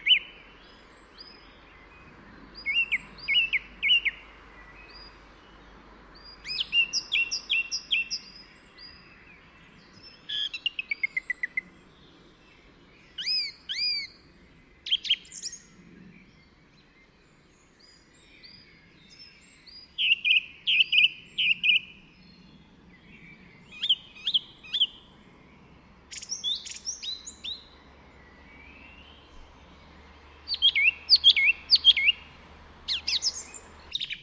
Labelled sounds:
Song Thrush (Turdus philomelos)
- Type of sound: song